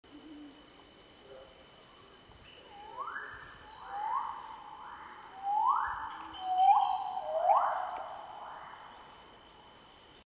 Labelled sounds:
Magnificent Riflebird (Ptiloris magnificus)
- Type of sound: song
- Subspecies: magnificus
- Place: Boys Town Road, Kiunga, Western Province, Papua New Guinea
- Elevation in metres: 60
- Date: 1996-08-04
- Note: Reference: NG2: 1:04-1:20